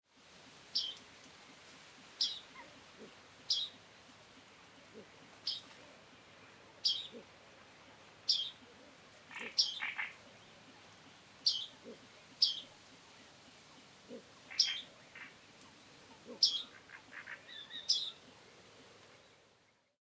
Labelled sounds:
Bearded Reedling (Panurus biarmicus)
- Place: Sultan Marshes, Kayseri, Turkey
- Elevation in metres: 1100
- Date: 2022-06-07 17:30